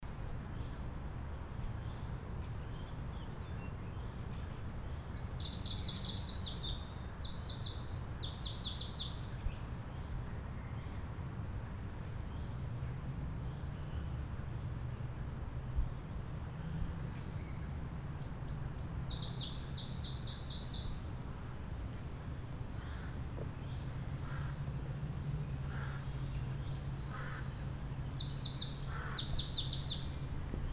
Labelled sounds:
Greenish Warbler (Phylloscopus trochiloides)
- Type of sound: song
- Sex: male
- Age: adult
- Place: Olsztyn, Olsztyn, Warmińsko-Mazurskie, Poland
- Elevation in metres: 120
- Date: 2021-06-19 08:00